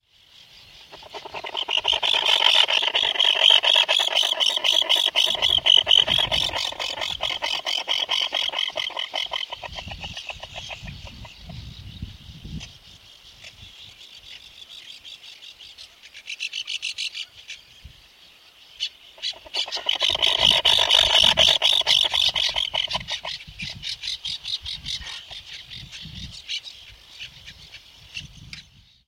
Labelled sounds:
Least Auklet (Aethia pusilla)
- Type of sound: call
- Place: St. Paul Island, Alaska, United States
- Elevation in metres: 2
- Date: 2012-06-20 15:28
- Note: Calls given from inside nest site among boulders